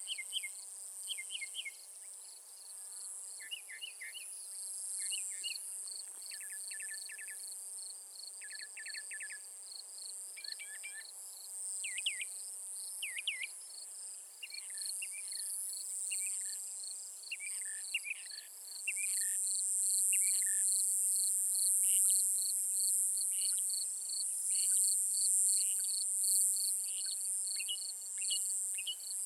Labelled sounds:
Northern Mockingbird (Mimus polyglottos)
- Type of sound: song